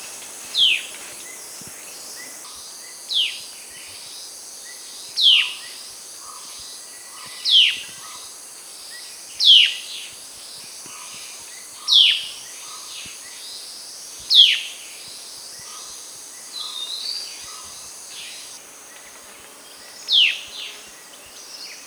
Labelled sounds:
White-browed Laughingthrush (Pterorhinus sannio)
- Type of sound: call
- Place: Doi Lang West Slope, Doi Pha Hom Pok National Park, Fang, Chiang Mai, Thailand
- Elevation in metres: 1700
- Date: 2014-02-26 09:00
- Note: Two birds in bamboo undergrowth, on evergreen forest slope